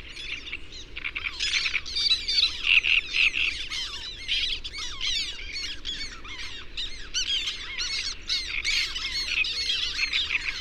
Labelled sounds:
Black Tern (Chlidonias niger)